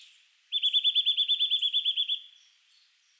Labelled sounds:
Eurasian Nuthatch (Sitta europaea)
- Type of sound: song
- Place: Kudowa-Zdrój, Powiat kłodzki, Dolnośląskie, Poland
- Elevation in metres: 380
- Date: 2020-03-24 7:30